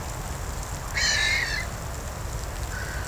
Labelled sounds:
Black-headed Gull (Chroicocephalus ridibundus)
- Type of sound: call
- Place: Dresden Abzweig nach Reick (near Dresden), Sachsen, Germany
- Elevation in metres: 120
- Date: 2022-01-08 11:05